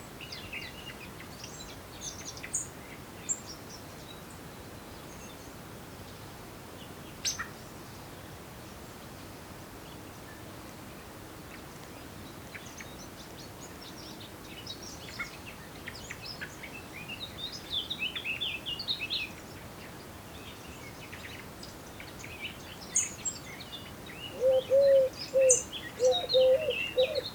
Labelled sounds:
Eurasian Collared Dove (Streptopelia decaocto)
- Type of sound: song